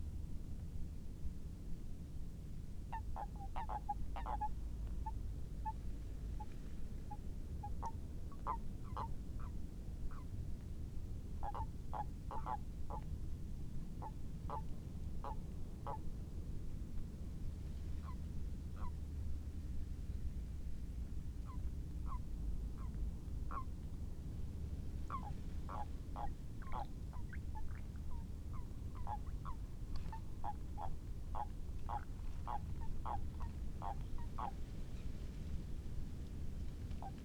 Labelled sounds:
Common Toad (Bufo bufo)
- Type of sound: advertisement call